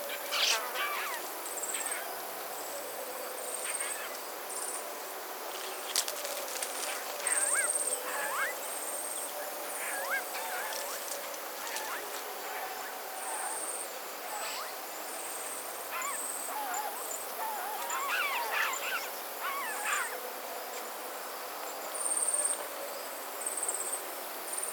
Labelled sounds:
Palmchat (Dulus dominicus)
- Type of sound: alarm call